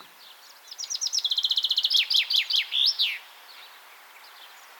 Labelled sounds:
Common Chaffinch (Fringilla coelebs)
- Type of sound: song
- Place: Saint-Mihiel, Meuse, Grand Est, France
- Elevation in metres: 220
- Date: 2018-03-24 08:25